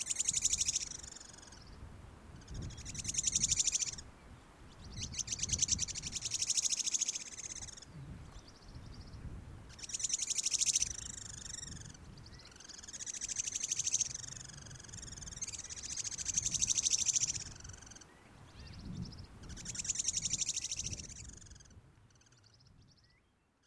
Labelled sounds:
Sharp-billed Canastero (Asthenes pyrrholeuca)
- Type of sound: song